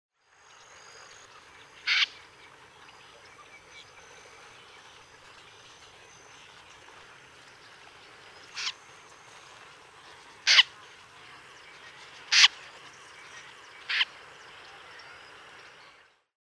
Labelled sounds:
Wilson's Snipe (Gallinago delicata)
- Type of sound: flight call
- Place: Viera Wetlands, Florida, United States
- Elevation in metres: 10
- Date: 2014-02-01 09:45
- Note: first call not seen (I think it was a different bird) the rest in flight over marsh